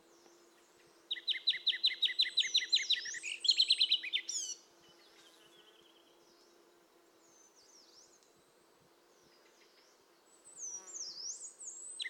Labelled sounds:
Taiga Flycatcher (Ficedula albicilla)
- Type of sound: song
- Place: Erdene, Töv, Mongolia
- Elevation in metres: 1700
- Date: 2018-06-29 06:30